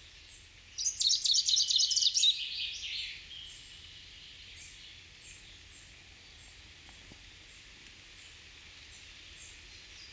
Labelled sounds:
Greenish Warbler (Phylloscopus trochiloides)
- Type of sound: song